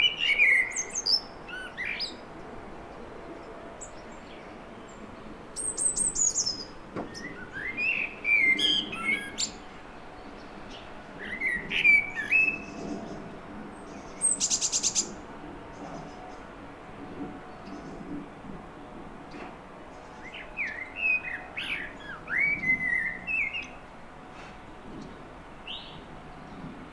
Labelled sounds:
Common Blackbird (Turdus merula)
- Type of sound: song